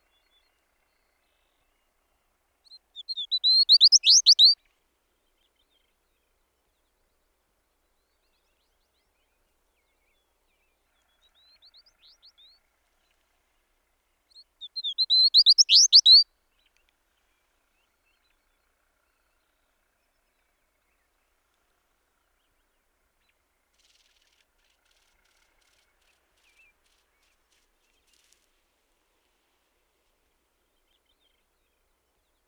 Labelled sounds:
Smith's Longspur (Calcarius pictus)